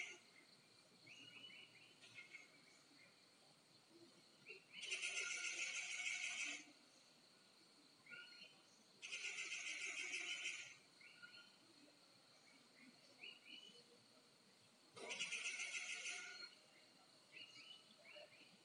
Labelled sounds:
Rufous Treepie (Dendrocitta vagabunda)
- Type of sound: song